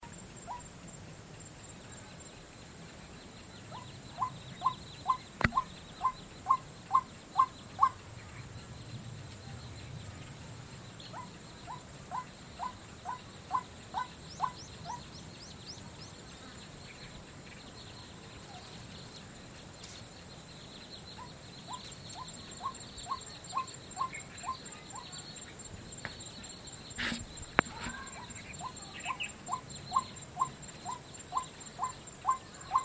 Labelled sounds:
White-breasted Waterhen (Amaurornis phoenicurus)
- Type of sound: call
- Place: Kin, Okinawa Prefecture, Japan
- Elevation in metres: 10
- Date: 2014-08-17 19:00